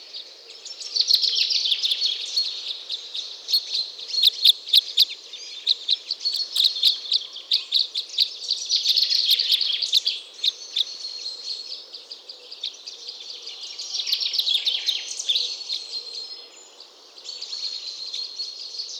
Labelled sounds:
Red Crossbill (Loxia curvirostra)
- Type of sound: flight call
- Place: Saint-Léger-en-Yvelines, Yvelines, Île-de-France, France
- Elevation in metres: 130
- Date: 2021-02-21 08:00